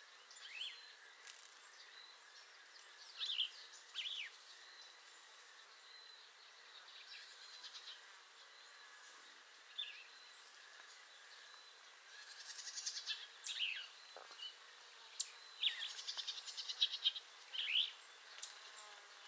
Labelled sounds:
Plumbeous Vireo (Vireo plumbeus)
- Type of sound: song